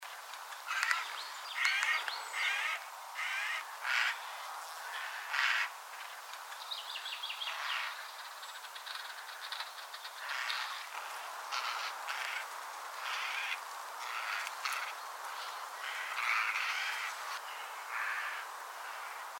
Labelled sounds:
Eurasian Jay (Garrulus glandarius)
- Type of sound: call
- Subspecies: glaszneri
- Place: Troodos Mountains, Cyprus
- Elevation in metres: 1200
- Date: 2022-04-23 13:00